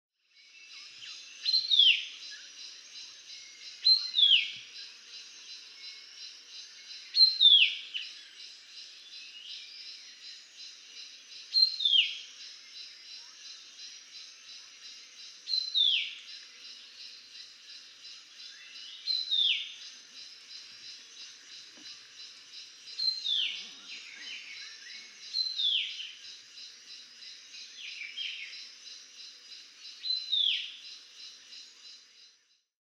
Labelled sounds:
Buff-breasted Babbler (Pellorneum tickelli)
- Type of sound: song
- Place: Bishop trail. Fraser's Hill (Bukit Fraser), Pahang, Malaysia
- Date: 2014-05-26 07:30